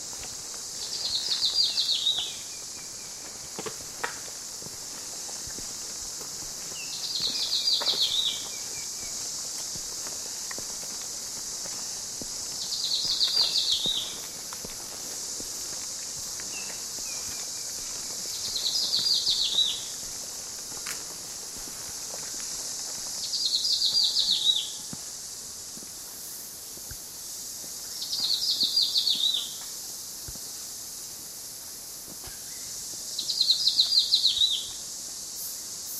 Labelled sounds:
Green Crombec (Sylvietta virens)
- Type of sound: song
- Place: Maramagambo Forest, Uganda
- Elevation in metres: 1000
- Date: 2013-02-22 16:00